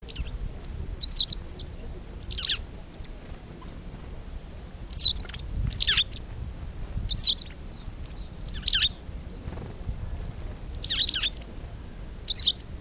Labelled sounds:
White Wagtail (Motacilla alba)
- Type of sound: call
- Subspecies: alba
- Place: Mariinsko-Posadskiy rayon, Chuvashia, Russian Federation
- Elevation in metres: 50
- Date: 2017-05-23 19:00